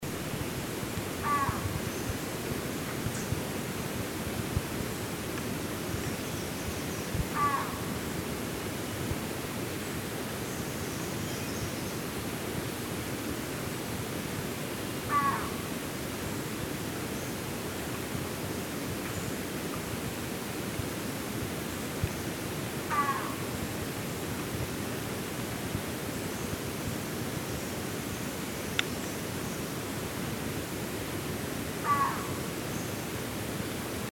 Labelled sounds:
Broad-billed Motmot (Electron platyrhynchum)
- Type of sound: song
- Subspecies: platyrhynchum
- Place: El Oro: Reserva Buenaventura 9 km WNW Piñas, Ecuador
- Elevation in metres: 900
- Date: 1990-09-26 7:30